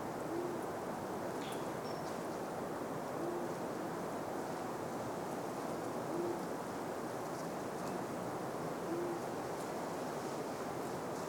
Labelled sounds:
Long-eared Owl (Asio otus)
- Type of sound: song